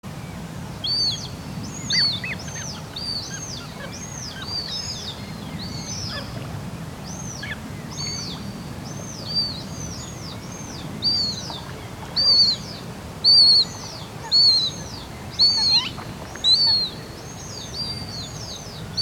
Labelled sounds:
Western Marsh Harrier (Circus aeruginosus)
- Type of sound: begging call, call
- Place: Kozlovskiy rayon, Chuvashia, Russian Federation
- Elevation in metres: 50
- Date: 2015-07-19 06:00